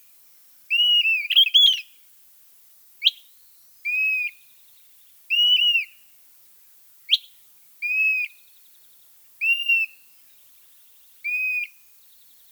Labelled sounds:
Dusky-capped Flycatcher (Myiarchus tuberculifer)
- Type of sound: dawn song